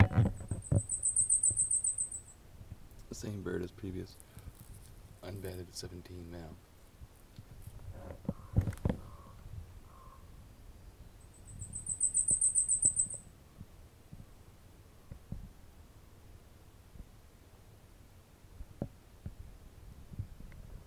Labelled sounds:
Blackpoll Warbler (Setophaga striata)
- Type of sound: song
- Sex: male
- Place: Seal Island, Yarmouth County, Nova Scotia, Canada
- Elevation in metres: 10
- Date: 2016-06-05 08:40
- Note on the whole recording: Recorded on Seal Island. Unbanded male